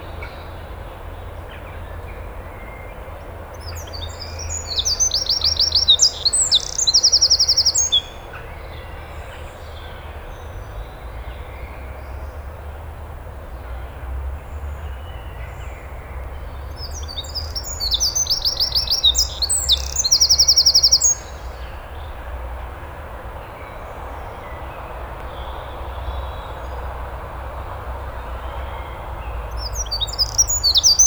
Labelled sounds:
Eurasian Wren (Troglodytes troglodytes)
- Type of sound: song